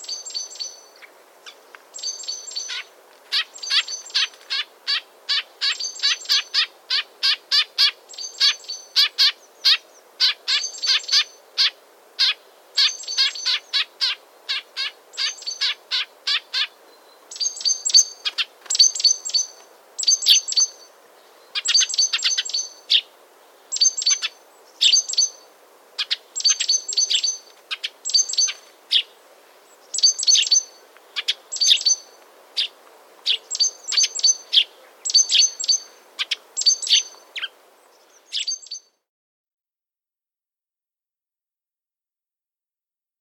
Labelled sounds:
Eurasian Tree Sparrow (Passer montanus)
- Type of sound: call